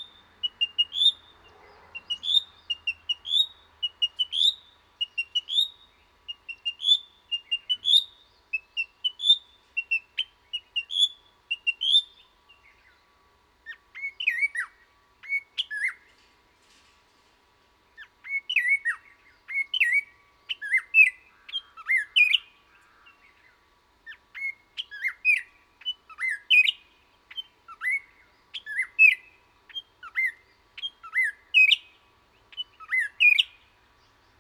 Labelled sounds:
White-browed Robin-Chat (Cossypha heuglini)
- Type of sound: song